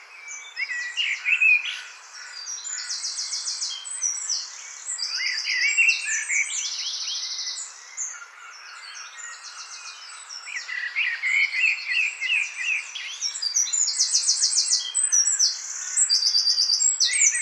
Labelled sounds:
Common Blackbird (Turdus merula)
- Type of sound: song